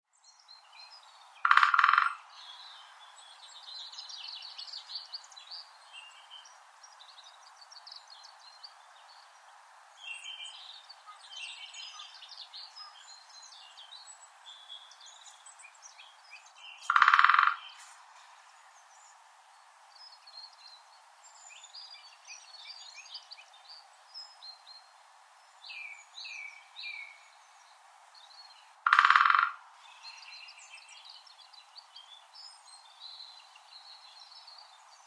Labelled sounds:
Great Spotted Woodpecker (Dendrocopos major)
- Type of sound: drumming
- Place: Zeedennen, Meijendel, Wassenaar, ZH, Netherlands
- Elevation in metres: 6
- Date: 2014-03-04 08:25